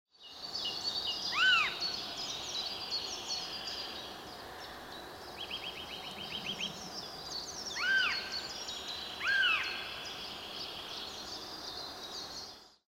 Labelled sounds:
Eurasian Jay (Garrulus glandarius)
- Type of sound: call
- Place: Zemst, Vlaams-Brabant, Vlaanderen, Belgium
- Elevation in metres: 10
- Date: 2019-03-22 13:45